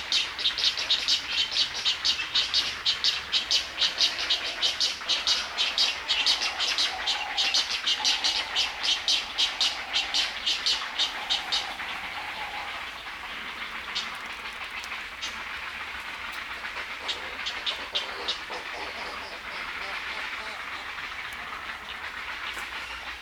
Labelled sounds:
Grey Heron (Ardea cinerea)